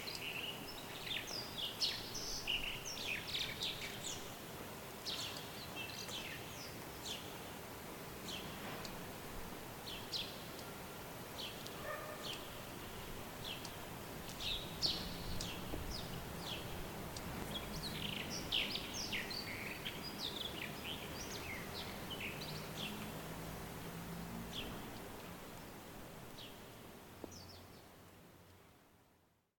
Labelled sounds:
Blue Rock Thrush (Monticola solitarius)
- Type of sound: song